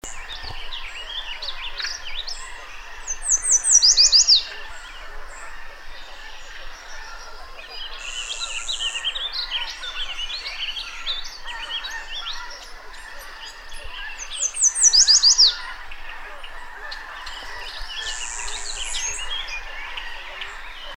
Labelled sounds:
Warbling Vireo (Vireo gilvus)
- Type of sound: call, song
- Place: 3 km south of Fishing Lake, SK, Canada
- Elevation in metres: 3
- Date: 2013-05-18 06:55